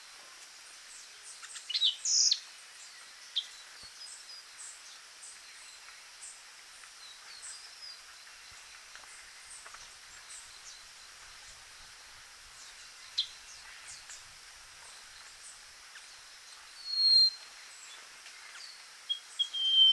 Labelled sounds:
Rufous-headed Tailorbird (Phyllergates heterolaemus)
- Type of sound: call, song
- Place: New Bataan, Compostela Valley, Davao Region, Philippines
- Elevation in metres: 1100
- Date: 2020-02-12 15:13